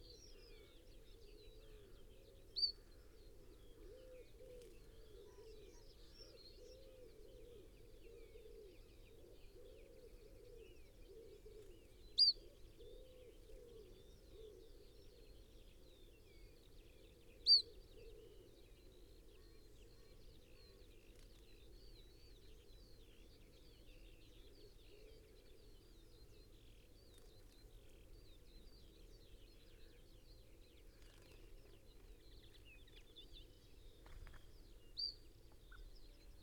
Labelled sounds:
Common Chiffchaff (Phylloscopus collybita)
- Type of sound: call
- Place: Ryedale District (near Helperthorpe), North Yorkshire, England, United Kingdom
- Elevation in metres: 80
- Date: 2016-07-19 05:17
- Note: Chiffchaff call ... not filtered ... parabolic ... fledgling ..?